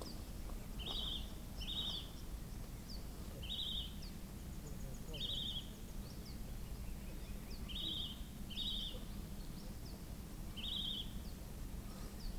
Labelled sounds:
Burmese Nuthatch (Sitta neglecta)
- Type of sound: call